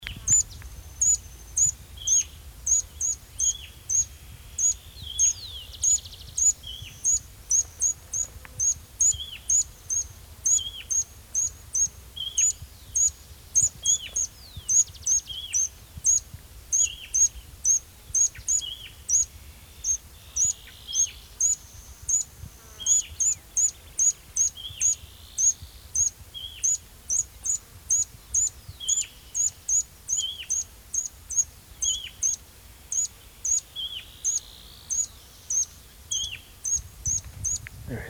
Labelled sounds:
Brown-capped Tit-Spinetail (Leptasthenura fuliginiceps)
- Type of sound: call
- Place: Salta: Finca El Candado, Argentina
- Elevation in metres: 2850
- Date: 2015-01-22 07:50
- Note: Bushy canyon in open grassland